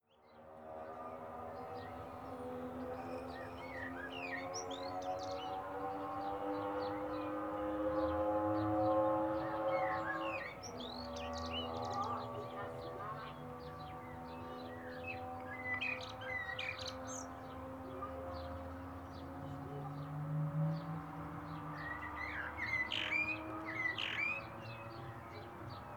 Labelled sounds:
Common Blackbird (Turdus merula)
- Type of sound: song
- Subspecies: merula
- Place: Hochdorf / Enz, Baden-Württemberg, Germany
- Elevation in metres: 360
- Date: 2022-03-20 13:50